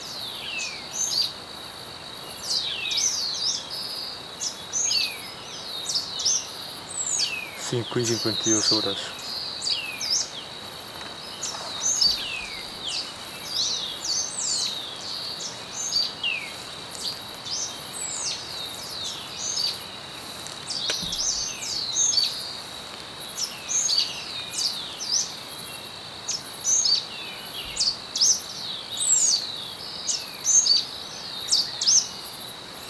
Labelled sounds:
White-naped Brushfinch (Atlapetes albinucha)
- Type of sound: dawn song